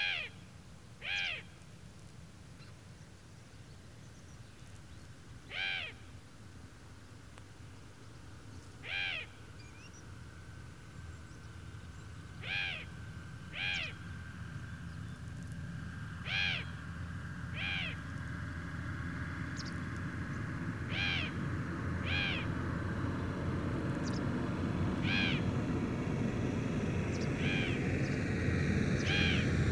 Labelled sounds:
Northern Raven (Corvus corax)
- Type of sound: call